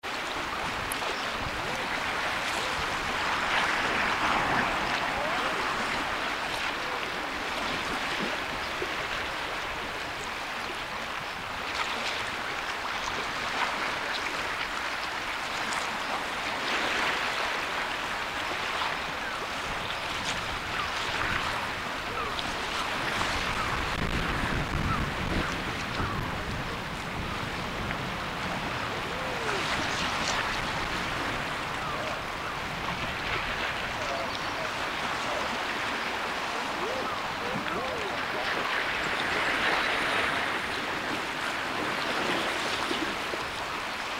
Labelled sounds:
Common Eider (Somateria mollissima)
- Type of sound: call
- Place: West Wemyss, Fife, Scotland, United Kingdom
- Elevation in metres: 0
- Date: 2013-05-10 18:00
- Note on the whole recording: Several birds at the edge of the water near some rocks, recording a bit washed out by ocean sounds and some wind which I tried to filter